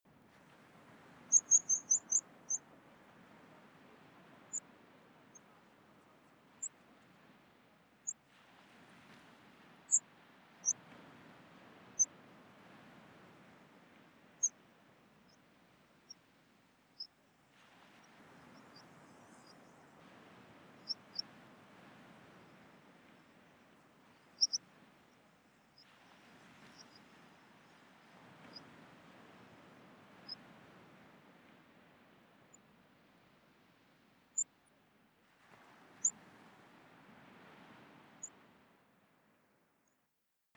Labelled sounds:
European Rock Pipit (Anthus petrosus)
- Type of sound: call, flight call
- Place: Den Burg, Texel, Noord-Holland, Netherlands
- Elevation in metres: 0
- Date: 2015-10-03 08:49